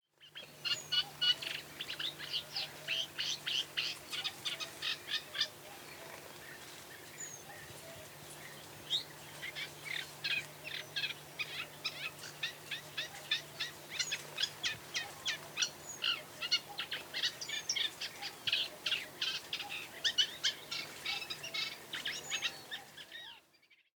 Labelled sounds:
Black-headed Penduline Tit (Remiz macronyx)
- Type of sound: call
- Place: Behshahr, Mazandaran Province, Iran
- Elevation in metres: -30
- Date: 2022-04-24 07:30